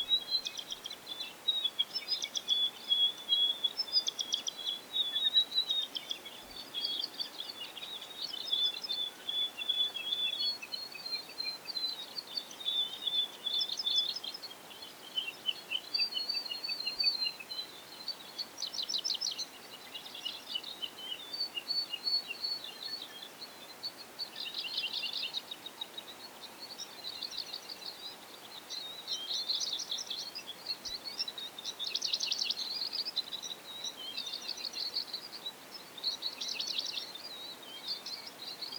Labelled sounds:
Melodious Lark (Mirafra cheniana)